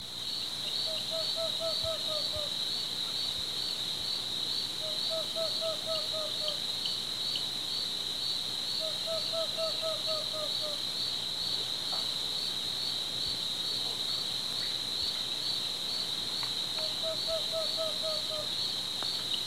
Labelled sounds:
Whiskered Screech Owl (Megascops trichopsis)
- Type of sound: song
- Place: Cola de Caballo area, Nuevo Leon, Mexico
- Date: 2000-05-29 20:00
- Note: ID certainty 100%. (Archiv. tape 101 side A track 52 seq. A)